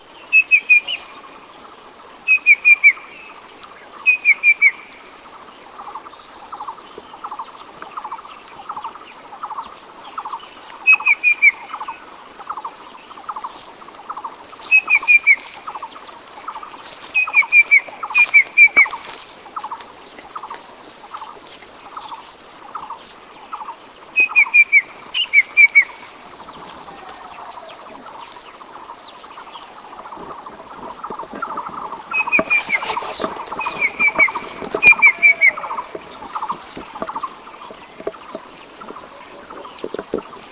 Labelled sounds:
Banded Bay Cuckoo (Cacomantis sonneratii)
- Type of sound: song
- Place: Jaldapara NP, North Bengal, India
- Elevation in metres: 75
- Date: 2008-04-06 05:30